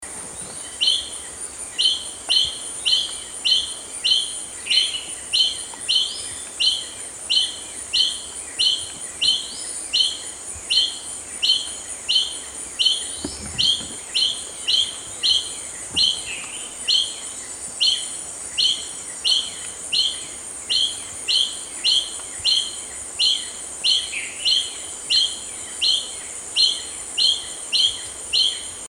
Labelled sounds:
Great-billed Hermit (Phaethornis malaris)
- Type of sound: call, song
- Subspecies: ochraceiventris
- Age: adult
- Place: Tupana lodge, Amazonas, Brazil
- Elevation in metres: 40
- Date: 2020-08-16 07:00